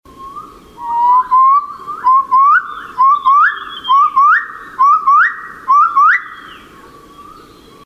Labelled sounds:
Hill Partridge (Arborophila torqueola)
- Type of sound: call
- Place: pangot uttarakhand, India
- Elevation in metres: 2000
- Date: 2012-05-16